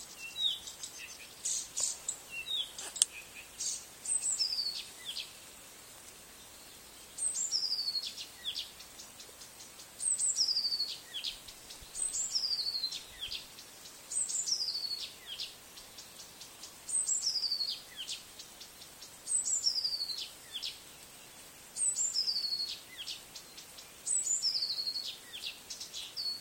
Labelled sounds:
Blyth's Reed Warbler (Acrocephalus dumetorum)
- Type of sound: song